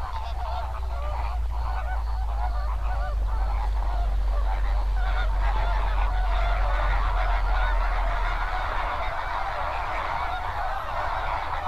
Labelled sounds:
Greater Flamingo (Phoenicopterus roseus)